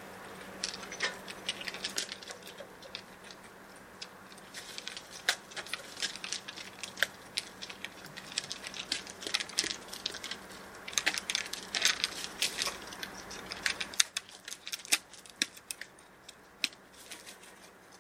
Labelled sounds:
Hooded Crow (Corvus cornix)